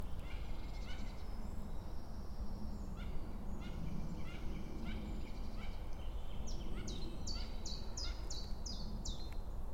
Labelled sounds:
Mandarin Duck (Aix galericulata)
- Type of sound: flight call
- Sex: female
- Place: Great Britain (near Hatfield), Hertfordshire, England, United Kingdom
- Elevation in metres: 120
- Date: 2021-04-01 10:54